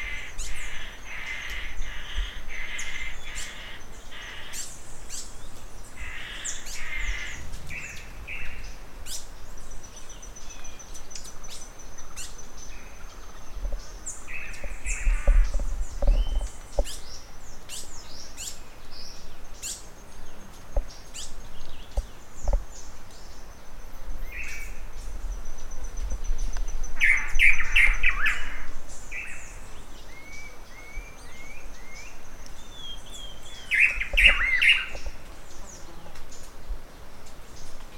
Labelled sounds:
Blue Manakin (Chiroxiphia caudata)
- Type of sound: call